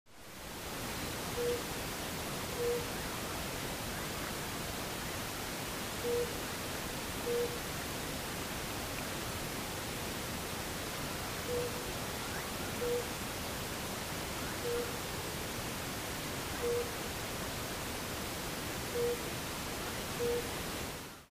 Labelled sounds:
Blue Ground Dove (Claravis pretiosa)
- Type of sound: Song
- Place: Lamanai Outpost Lodge, Belize
- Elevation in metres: 20
- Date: 2011-03-30